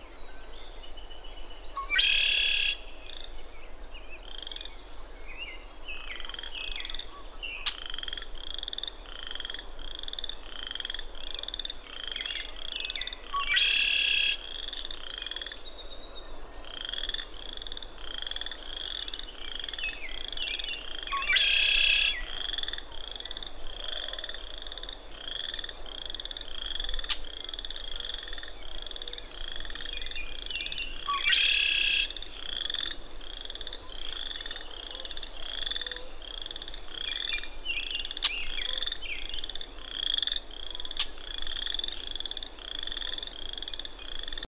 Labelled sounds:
Red-winged Blackbird (Agelaius phoeniceus)